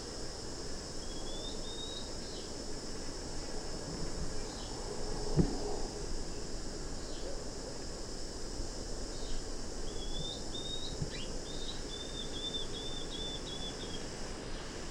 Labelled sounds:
Northern Beardless Tyrannulet (Camptostoma imberbe)
- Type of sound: song